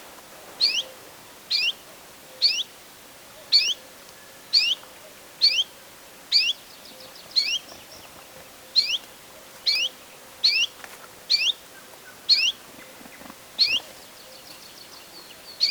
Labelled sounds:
Common Chiffchaff (Phylloscopus collybita)
- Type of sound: alarm call